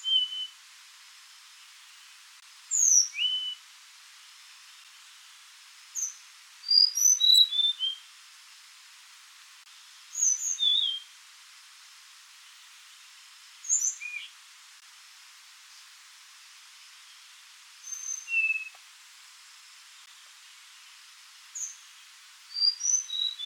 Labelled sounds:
Sunda Blue Flycatcher (Cyornis caerulatus)